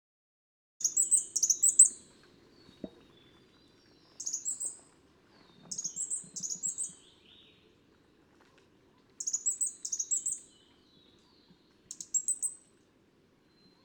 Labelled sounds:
Fire-breasted Flowerpecker (Dicaeum ignipectus)
- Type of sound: song
- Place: Blue Gate Trail, nr Renai Township, Nantou County, Taiwan
- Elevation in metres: 2200
- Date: 2018-06-30 06:39
- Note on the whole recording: Tascam DR100 MKIII + Telinga Stereo Pro 8 MKII + 22" Paralobe About 20m away